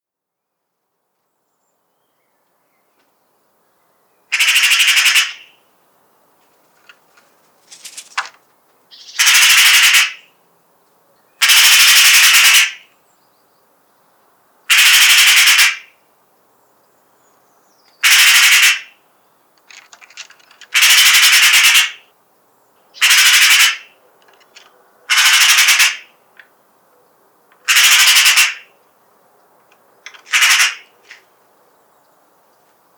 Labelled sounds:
Eurasian Magpie (Pica pica)
- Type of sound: alarm call
- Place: Arnhem, Arnhem, Gelderland, Netherlands
- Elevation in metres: 10
- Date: 2019-06-04 06:14